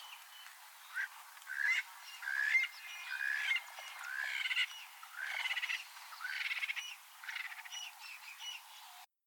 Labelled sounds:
Yellow-necked Spurfowl (Pternistis leucoscepus)
- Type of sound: song
- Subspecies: leucoscepus
- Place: Babati, Manyara Region, Tanzania
- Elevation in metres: 1000
- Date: 2018-06-14 10:00